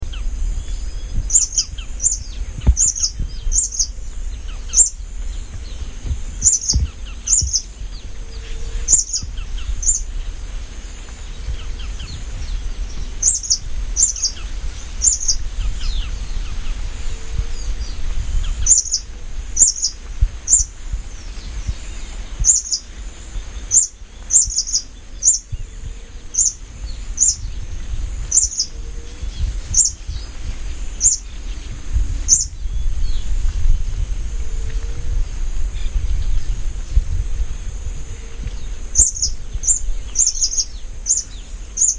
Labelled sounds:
Olive-spotted Hummingbird (Talaphorus chlorocercus)
- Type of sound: song
- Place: Riverisland opposite of Iquitos, Loreto, Peru
- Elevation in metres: 0
- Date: 2006-10-12 10:00
- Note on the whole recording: Bird very close, maybe a bit too close for a good recording, and seen well. But what is the 'tapaculo'?!